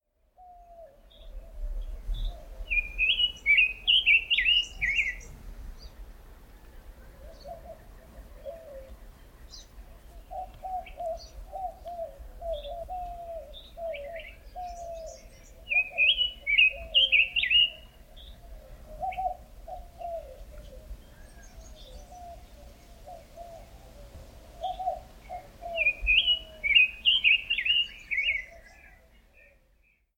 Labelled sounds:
Summer Tanager (Piranga rubra)
- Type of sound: song
- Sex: male
- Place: Cave Creek Ranch, Portal, Cochise County, Arizona, United States
- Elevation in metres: 1500
- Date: 2018-05-05 17:30
- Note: Summer Tanager in the west has a song similar to those in the east